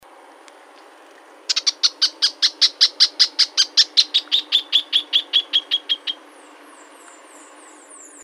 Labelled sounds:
Lesser Hornero (Furnarius minor)
- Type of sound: song
- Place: River Island opposite Iquitos, Loreto, Peru
- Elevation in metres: 100
- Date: 2009-12-30 07:20